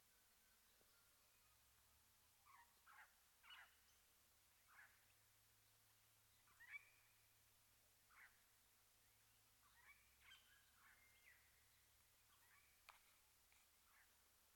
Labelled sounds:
Regent Parrot (Polytelis anthopeplus)
- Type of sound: call
- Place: Beekeeper Road, Flynn, Shire of York, Western Australia, Australia
- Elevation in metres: 300
- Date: 2021-04-14 08:00